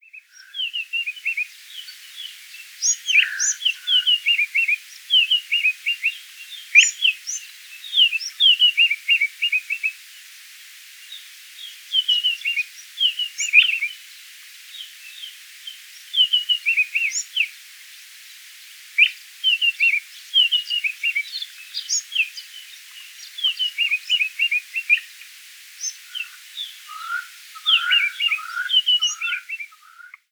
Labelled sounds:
White-browed Scrub Robin (Cercotrichas leucophrys)
- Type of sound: song
- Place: JB Marks Local Municipality, Southern DC, North West, South Africa
- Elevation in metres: 1400
- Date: 2019-06-14 07:00
- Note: Right at the edge of its distribution so call was unexpected. Calling from scattered thorn trees. Noise reduced on clip